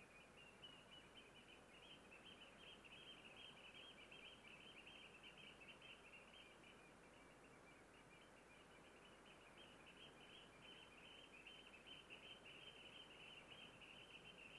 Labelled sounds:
Eurasian Oystercatcher (Haematopus ostralegus)
- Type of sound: call